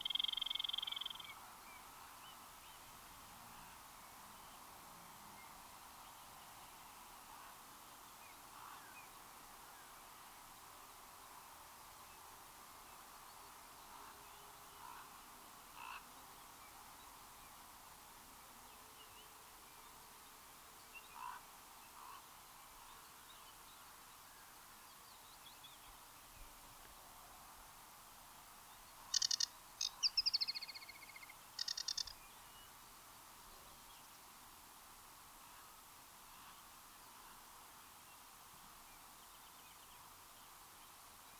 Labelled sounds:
Aquatic Warbler (Acrocephalus paludicola)
- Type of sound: song